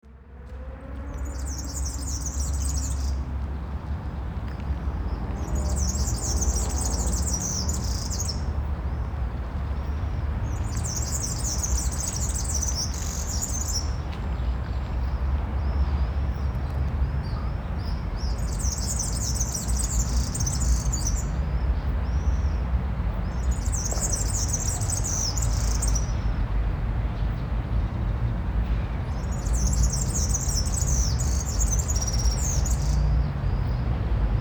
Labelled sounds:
European Serin (Serinus serinus)
- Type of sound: song
- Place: Miska likarnia #6, Dnipro, Ukraine
- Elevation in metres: 80
- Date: 2021-07-23 20:00